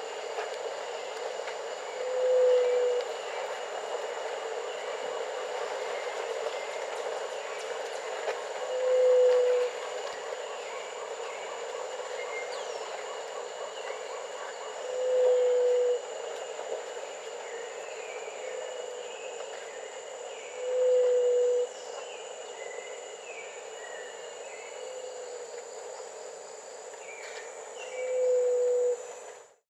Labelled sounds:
Grey-chested Dove (Leptotila cassinii)
- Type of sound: song